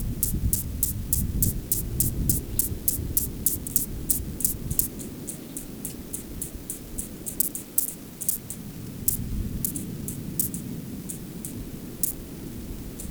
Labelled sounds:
Ochrilidia socotrae
- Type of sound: calling song
- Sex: male
- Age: adult
- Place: Socotra, Neet, Yemen
- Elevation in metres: 0
- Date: 2010-10-28 13:42
- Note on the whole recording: RecRF10112